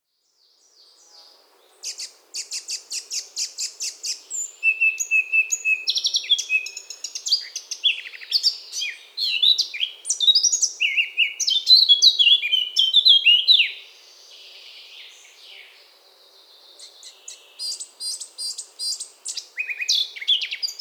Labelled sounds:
Eurasian Blackcap (Sylvia atricapilla)
- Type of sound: song
- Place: Naturpark Stromberg-Heuchelberg, Baden-Württemberg, Germany
- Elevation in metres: 400
- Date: 2014-05-10
- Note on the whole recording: Early afternoon